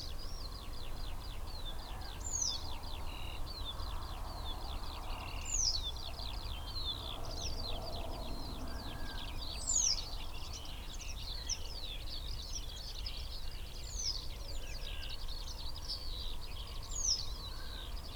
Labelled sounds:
Western Yellow Wagtail (Motacilla flava)